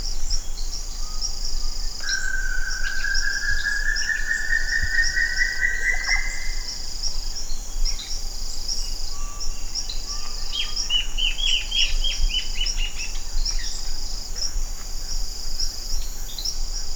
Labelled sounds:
Brown Tinamou (Crypturellus obsoletus)
- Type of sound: song
- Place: Peru
- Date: 2007-10-16